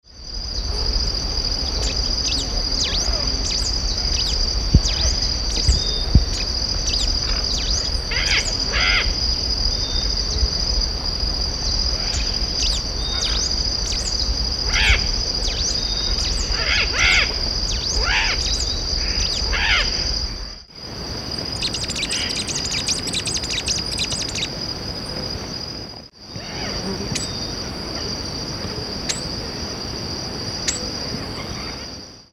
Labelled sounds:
Black-capped Warbling Finch (Microspingus melanoleucus)
- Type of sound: call, song
- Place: Jujuy: 6.3 km NW of El Bananal, Argentina
- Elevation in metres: 650
- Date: 2000-02-22 08:40
- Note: Also Euphonia. Tape ref. A 38-44, 60-61, 62-67